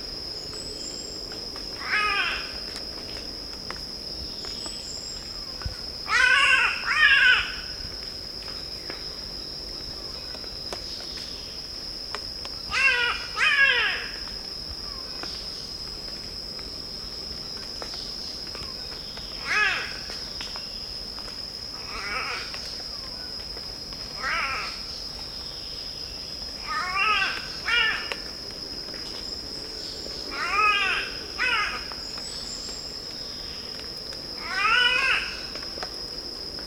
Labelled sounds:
Flores Crow (Corvus florensis)
- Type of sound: call